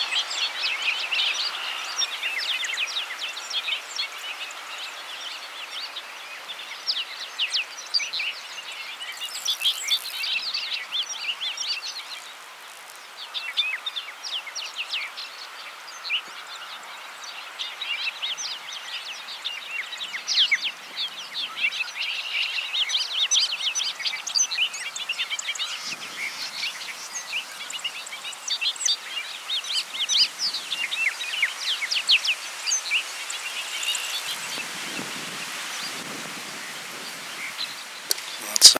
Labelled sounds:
Bobolink (Dolichonyx oryzivorus)
- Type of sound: song